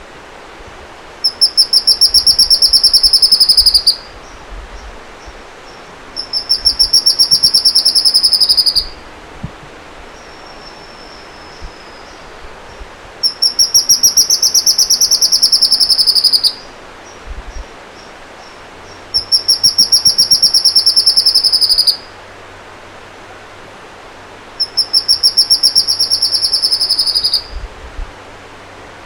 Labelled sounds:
Roraiman Antbird (Myrmelastes saturatus)
- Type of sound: song